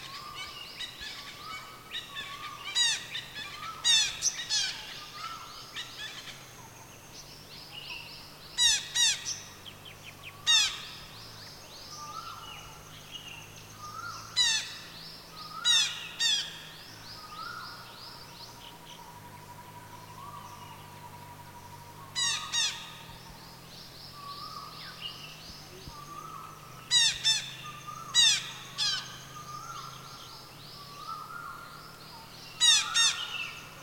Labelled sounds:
Red-breasted Parakeet (Psittacula alexandri)
- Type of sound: call